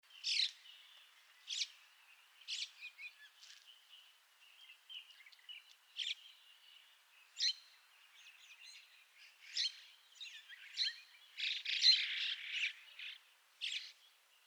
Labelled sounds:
White-cheeked Starling (Spodiopsar cineraceus)
- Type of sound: call
- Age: adult
- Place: 碧海金沙, Fengxian, Shanghai, Shanghai, China
- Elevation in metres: 0
- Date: 2019-04-14 8:16